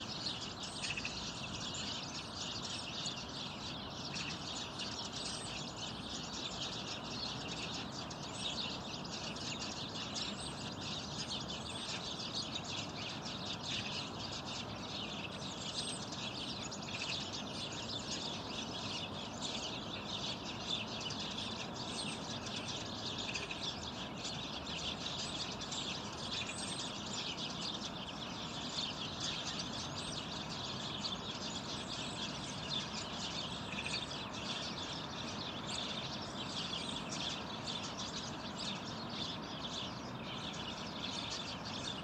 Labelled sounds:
House Sparrow (Passer domesticus)
- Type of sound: song
- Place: Vanadislunden (near Stockholm), Stockholm Municipality, Stockholms län, Sweden
- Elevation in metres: 40
- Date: 2023-01-01 10:00